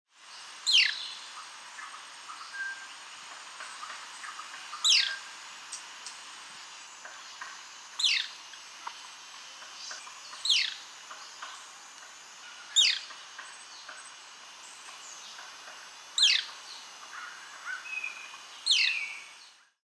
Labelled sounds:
Golden-collared Manakin (Manacus vitellinus)
- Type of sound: call
- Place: Achiote road, Panama
- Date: 2015-03-07 08:00